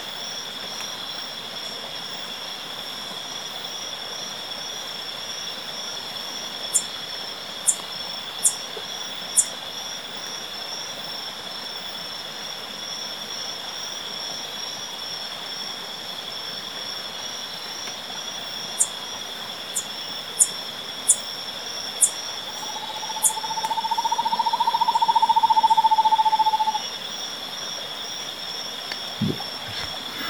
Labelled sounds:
Foothill Screech Owl (Megascops roraimae)
- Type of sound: song